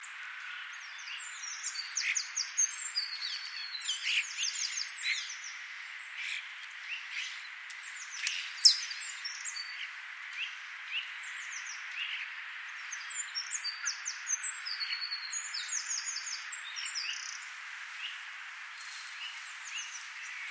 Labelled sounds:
Common Starling (Sturnus vulgaris)
- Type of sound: call
- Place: Kensington Garden, London, England, United Kingdom
- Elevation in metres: 30
- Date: 2016-02-26 07:30